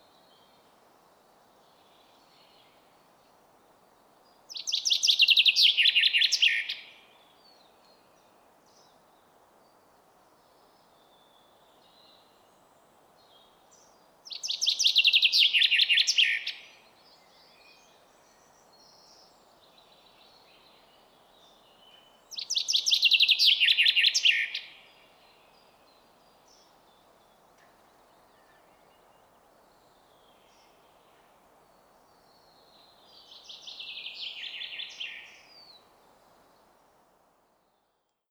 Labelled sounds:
Common Chaffinch (Fringilla coelebs)
- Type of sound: song